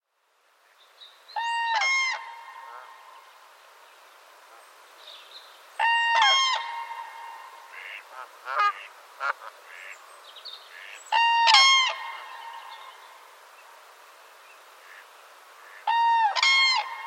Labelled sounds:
Common Crane (Grus grus)
- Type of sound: song
- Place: Verdal, Verdal, Nord-Trøndelag, Norway
- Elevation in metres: 80
- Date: 2017-04-10 11:00